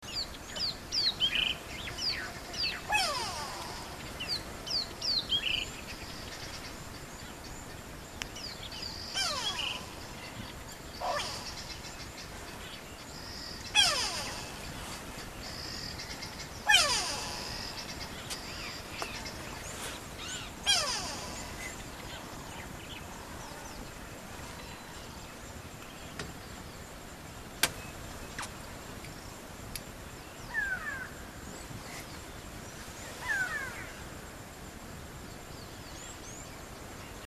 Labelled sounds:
Grey Go-away-bird (Crinifer concolor)
- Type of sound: call, song
- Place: Chongwe/Zambezi confluence, Lower Zambezi National Park, Zambia
- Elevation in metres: 368
- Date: 2011-12-28